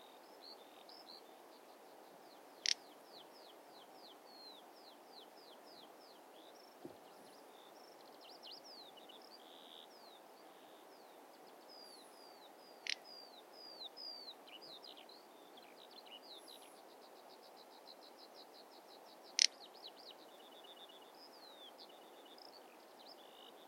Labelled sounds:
Little Bustard (Tetrax tetrax)
- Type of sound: song